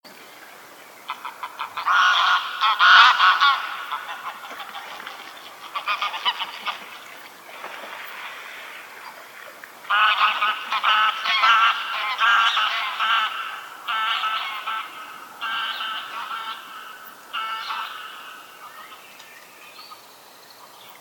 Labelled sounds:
Greylag Goose (Anser anser)
- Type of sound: call
- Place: Retie, Antwerpen, Vlaanderen, Belgium
- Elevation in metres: 20
- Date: 2018-04-14 20:30